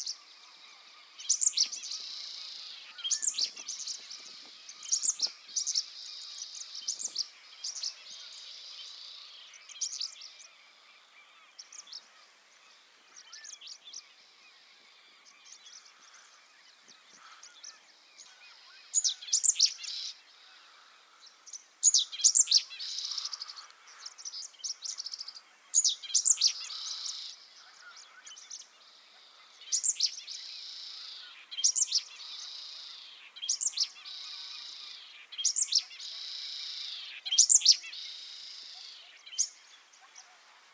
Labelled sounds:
Hellmayr's Pipit (Anthus hellmayri)
- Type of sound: song